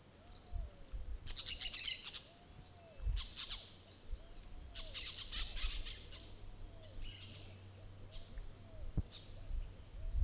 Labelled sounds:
Orange-chinned Parakeet (Brotogeris jugularis)
- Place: Puerto Boyacá, Boyaca, Colombia
- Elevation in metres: 130
- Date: 2020-10-18 09:30
- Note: Isla Ciénaga de Palagua 4 individuos